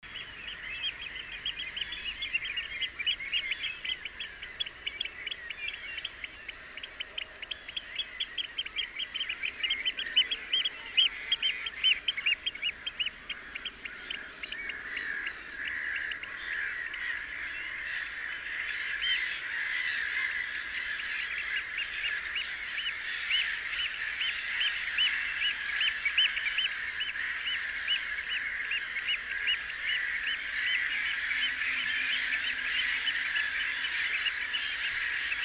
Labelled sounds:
Eurasian Oystercatcher (Haematopus ostralegus)
- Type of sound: flight call, song
- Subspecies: longipes
- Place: Wilga (near Goźlin Mały), Garwolin County, Masovian Voivodeship, Poland
- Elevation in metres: 90
- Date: 2013-04-26 19:10
- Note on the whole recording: 3 and in one moment 4 birds Subspecies probable - concluded by seen direction of birds migration